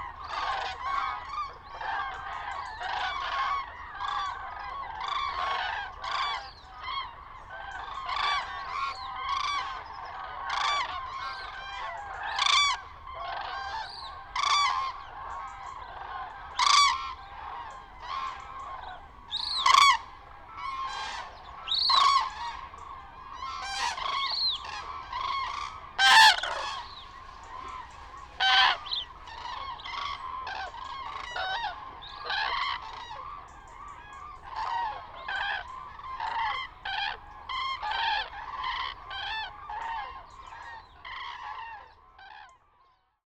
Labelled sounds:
Common Crane (Grus grus)